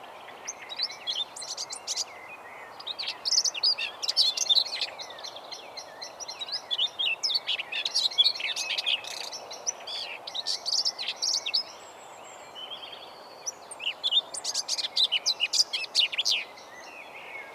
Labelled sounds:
Common Whitethroat (Curruca communis)